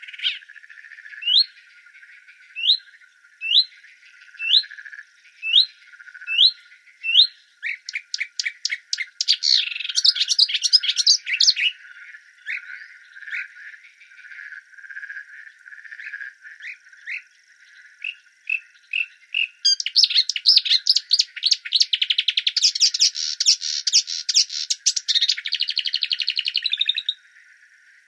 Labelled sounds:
Marsh Warbler (Acrocephalus palustris)
- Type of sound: song